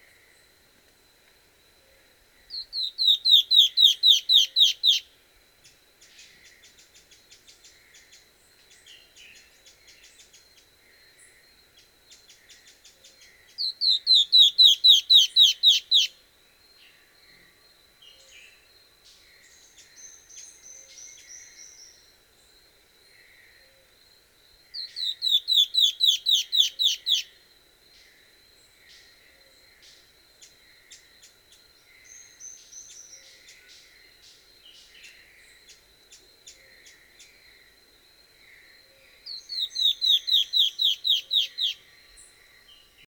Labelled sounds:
Star-throated Antwren (Rhopias gularis)
- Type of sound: song